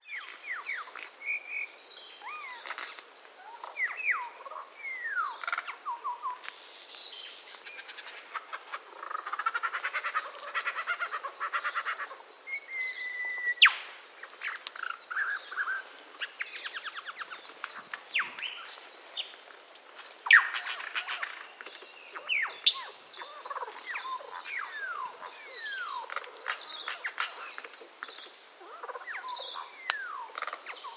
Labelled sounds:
Superb Lyrebird (Menura novaehollandiae)
- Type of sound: song
- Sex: male
- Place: Mount Kuring-gai, New South Wales, Australia
- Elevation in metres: 20
- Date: 2013-07-02 14:00
- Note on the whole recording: Singing male, accompanying two females. Very confiding (that is, they didn't seem to care about us at all). Later on, the male apparently came across another male within the forest (out of our sight), calling vigorously (see XC217894). Same bird as XC217894 and XC217897. Recording modified; high-pass filtering, noise removal